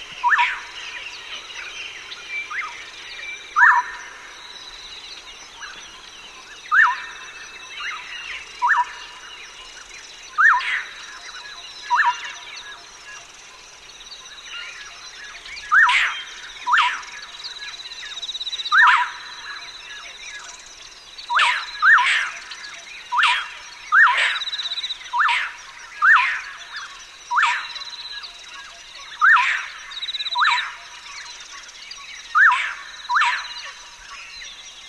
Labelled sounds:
Black-headed Gonolek (Laniarius erythrogaster)
- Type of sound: song